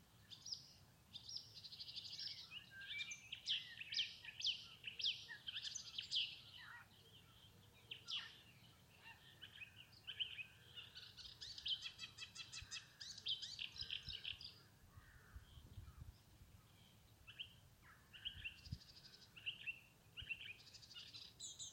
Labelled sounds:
Marsh Warbler (Acrocephalus palustris)
- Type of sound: song